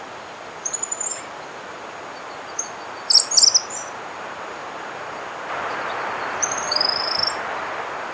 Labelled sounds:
Cattle Tyrant (Machetornis rixosa)
- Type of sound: song
- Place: Rio Grande, Rio Grande do Sul, Brazil
- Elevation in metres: 10
- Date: 2021-11-11 13:14